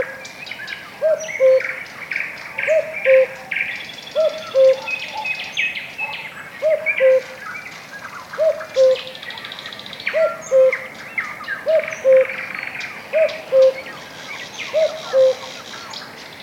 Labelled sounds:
Common Cuckoo (Cuculus canorus)
- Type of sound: song